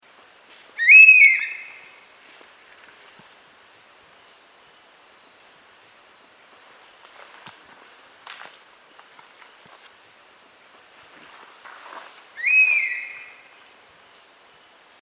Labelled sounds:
Black Hawk-Eagle (Spizaetus tyrannus)
- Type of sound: flight call
- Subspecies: serus
- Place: Cerro Pirre (lower), Panama
- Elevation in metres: 90
- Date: 2016-12-11